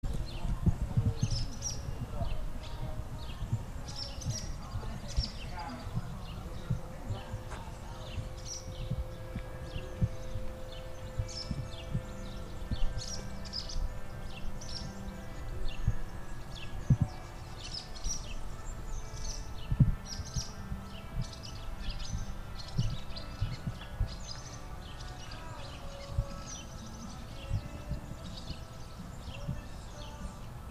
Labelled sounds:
Barn Swallow (Hirundo rustica)
- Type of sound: call, song
- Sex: male
- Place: viveros del sur, san jerónimo, sevilla, andalucía, Spain
- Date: 2014-03-18
- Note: First call, finally part of the song. Exterior of a great comercial greenhouse. Primero unas llamadas, luego parte del canto del macho. Esteriores de un gran vivero comercial